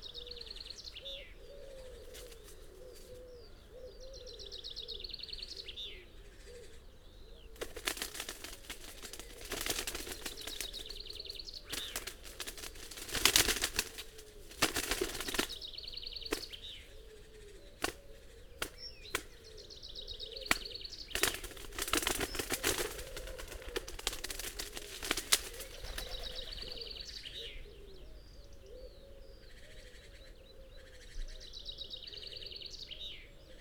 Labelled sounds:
Common Wood Pigeon (Columba palumbus)
- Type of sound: wing beats whacking